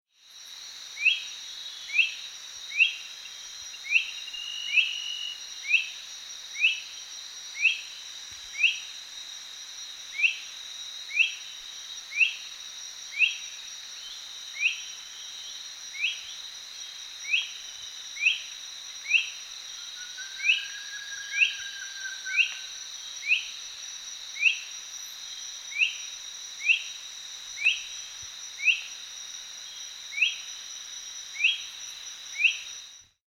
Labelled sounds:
Slender-footed Tyrannulet (Zimmerius gracilipes)
- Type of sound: call
- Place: Allpahuayo - Mishana Reserve, Loreto, Peru
- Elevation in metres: 120
- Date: 2010-07-19 17:30